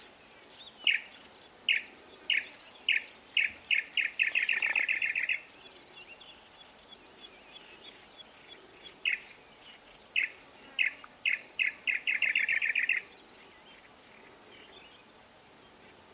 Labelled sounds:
Little Rush Warbler (Bradypterus baboecala)
- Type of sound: song
- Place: Grahamstown (near Alicedale), Western District, Eastern Cape, South Africa
- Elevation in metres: 340
- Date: 2014-11-14 14:30
- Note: Bird seen calling from a reed bed surrounded by Acacia thicket